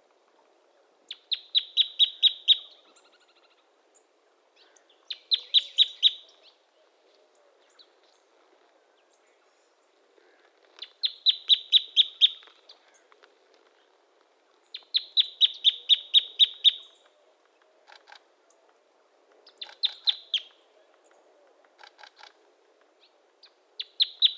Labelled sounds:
Chaco Earthcreeper (Tarphonomus certhioides)